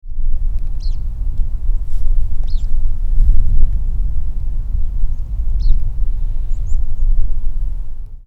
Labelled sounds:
Richard's Pipit (Anthus richardi)
- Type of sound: flight call
- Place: Mas Chauvet / ISTRES, France
- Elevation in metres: 30
- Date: 2011-12-04 15:09